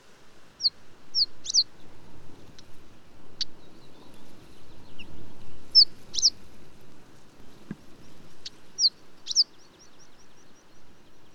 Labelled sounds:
Siberian Stonechat (Saxicola maurus)
- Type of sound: call, song
- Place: Kuusamo, Koillismaa, Northern Ostrobothnia, Finland
- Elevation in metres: 260
- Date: 2013-06-11 12:00